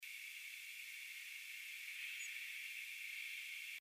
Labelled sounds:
European Robin (Erithacus rubecula)
- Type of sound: nocturnal flight call
- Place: Białystok, Białystok, podlaskie, Poland
- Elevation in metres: 150
- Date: 2019-10-29 22:30